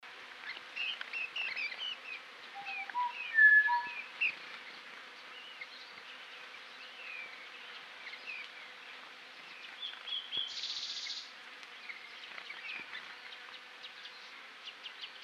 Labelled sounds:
Kikuyu White-eye (Zosterops kikuyuensis)
- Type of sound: call
- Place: Aberdare National Park Mutubio Gate, Nyeri County, Kenya
- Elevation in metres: 2800
- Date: 2018-11-28 08:49